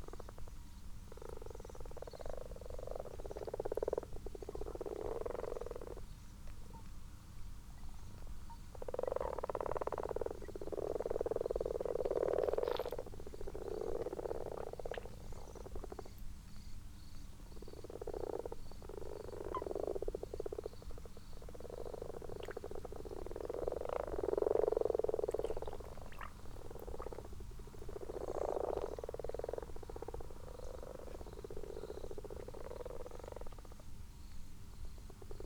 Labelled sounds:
Common Frog (Rana temporaria)
- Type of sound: advertisement call